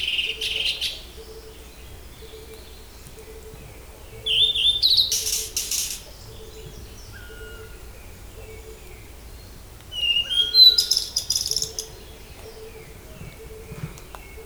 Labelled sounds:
Blue-and-white Flycatcher (Cyanoptila cyanomelana)
- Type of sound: song